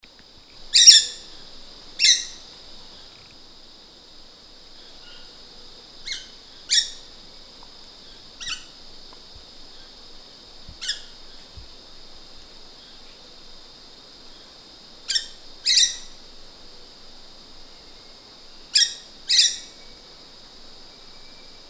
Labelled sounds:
Duchess Lorikeet (Charmosynoides margarethae)
- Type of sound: call
- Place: Chupukama Ridge Guadalcanal 1470m, Solomon Islands
- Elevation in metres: 1400
- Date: 2015-09-15 11:32